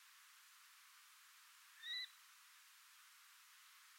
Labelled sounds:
Little Grebe (Tachybaptus ruficollis)
- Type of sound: nocturnal flight call
- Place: Tombeek Kerkstraat (near Overijse), Vlaams-Brabant, Vlaanderen, Belgium
- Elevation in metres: 15
- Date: 2020-04-22 00:30